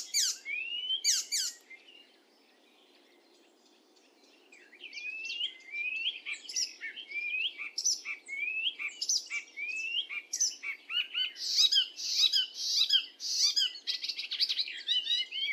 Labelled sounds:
Icterine Warbler (Hippolais icterina)
- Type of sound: song